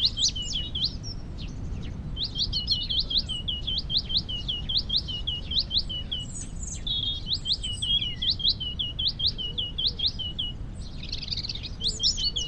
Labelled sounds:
Great Tit (Parus major)
- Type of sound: call